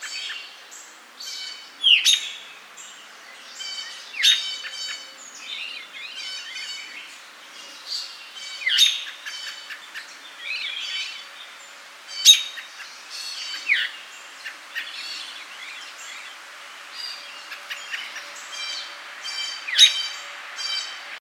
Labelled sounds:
Veery (Catharus fuscescens)